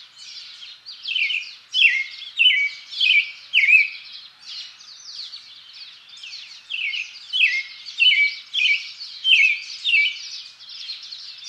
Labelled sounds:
Black-billed Thrush (Turdus ignobilis)